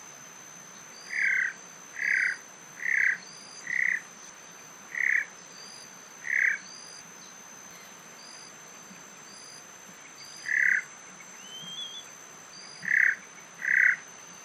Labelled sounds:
Great Antshrike (Taraba major)
- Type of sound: call
- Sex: male
- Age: adult
- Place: Itauçu, Fazenda Serrinha-Goiás, Brazil
- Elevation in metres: 850
- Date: 2022-07-07 10:52